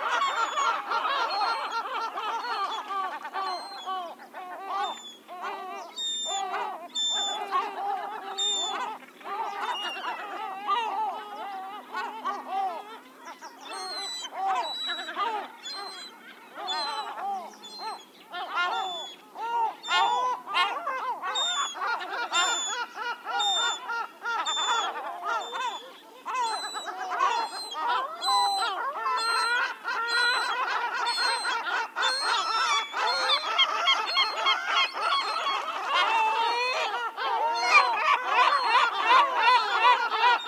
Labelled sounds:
Yellow-legged Gull (Larus michahellis)